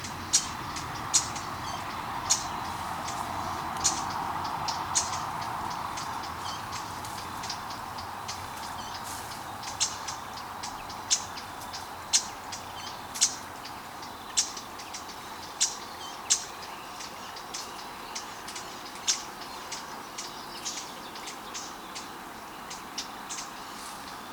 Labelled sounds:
Cetti's Warbler (Cettia cetti)
- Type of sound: alarm call
- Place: Santiago (near Tavira), Tavira, Faro, Portugal
- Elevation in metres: 10
- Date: 2019-02-07 17:25